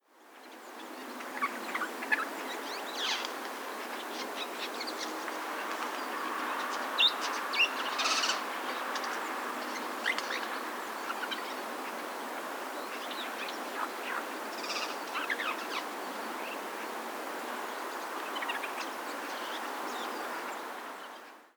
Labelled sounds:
Eurasian Jay (Garrulus glandarius)
- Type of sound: subsong
- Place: Tychy Hetmańska (near Tychy), Tychy, śląskie, Poland
- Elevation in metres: 260
- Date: 2020-01-23 09:45
- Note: City park, high pass filter 250 Hz 48 dB, ZOOM H1n